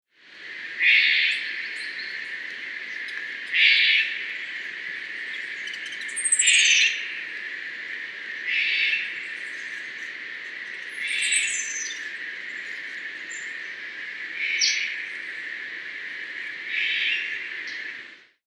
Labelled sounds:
Azure-hooded Jay (Cyanolyca cucullata)
- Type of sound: call
- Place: Tapantí NP, Cartago, Costa Rica
- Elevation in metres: 1250
- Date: 2010-03-16 07:55
- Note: (Background: Common Bush Tanager)